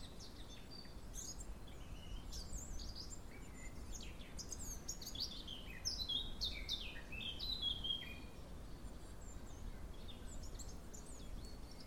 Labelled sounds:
Eurasian Blackcap (Sylvia atricapilla)
- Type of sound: song